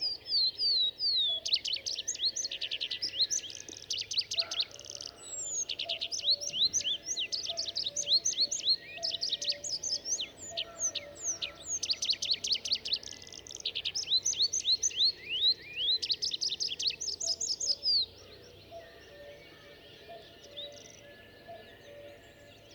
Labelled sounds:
Tree Pipit (Anthus trivialis)
- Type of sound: song